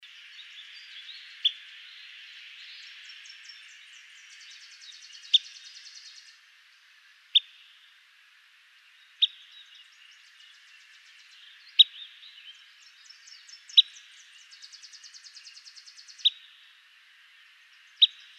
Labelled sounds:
Alder Flycatcher (Empidonax alnorum)
- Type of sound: call
- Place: Luyben Mainline Access Road, Liard Highway, British Columbia, Canada
- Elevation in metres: 600
- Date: 2014-06-16 13:16
- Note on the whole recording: Individual No 6 recorded on this road (call); calling from an exposed perch on top of a 3m willow